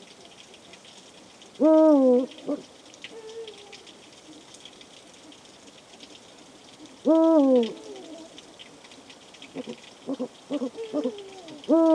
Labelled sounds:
Eurasian Eagle-Owl (Bubo bubo)